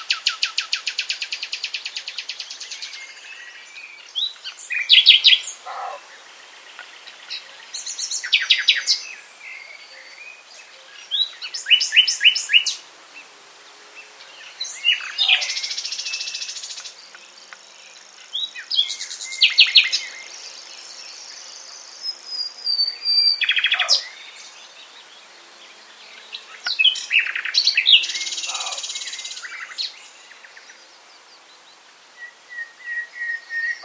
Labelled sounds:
Common Nightingale (Luscinia megarhynchos)
- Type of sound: song